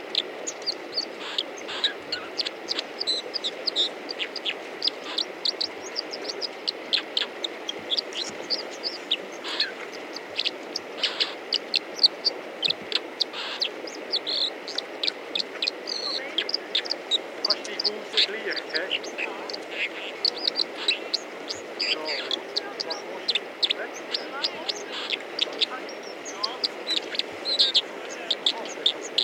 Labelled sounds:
White-throated Dipper (Cinclus cinclus)
- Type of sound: song